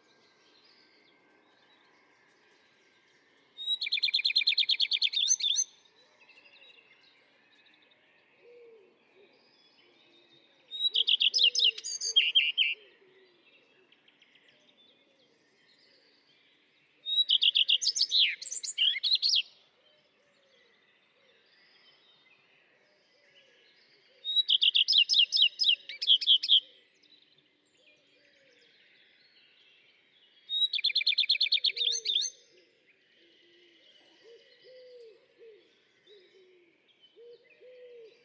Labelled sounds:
Common Redstart (Phoenicurus phoenicurus)
- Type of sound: song